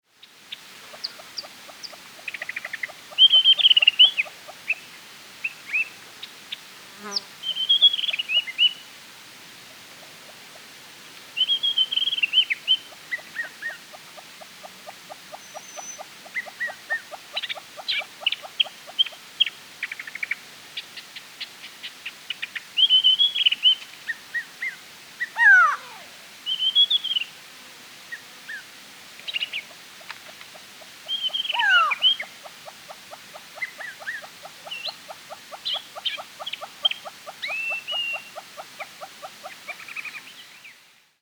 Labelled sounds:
Chestnut-vented Warbler (Curruca subcoerulea)
- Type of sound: song
- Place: Vaalkop Dam, Bird Sanctuary section, North West, South Africa
- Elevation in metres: 1000
- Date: 2016-07-03 08:30